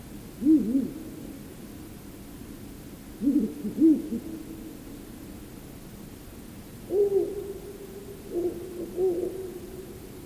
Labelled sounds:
Ural Owl (Strix uralensis)
- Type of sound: song
- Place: Karkebo, Östhammar, Uppland, Sweden
- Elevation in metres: 40
- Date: 2019-03-19 23:30
- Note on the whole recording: Initially 00:00, the female sits to the left, the male intially to the right, but he closes in on the female. At 01:32 both call from the same direction (left) and various amorous calls are heard. From 04:17 the male is far to the right while the female remains being to the left. 03:30 female defensive calls (defensivläte) [XC775747] are heard, compare XC625494. The recording is reminiscent of XC531078 and XC531081